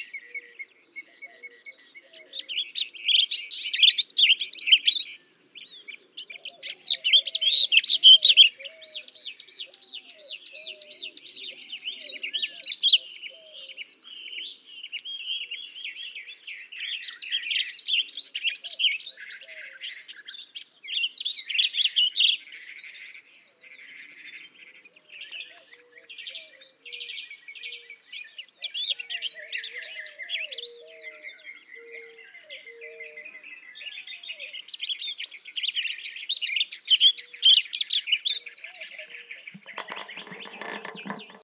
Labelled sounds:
Warbling Vireo (Vireo gilvus)
- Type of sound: song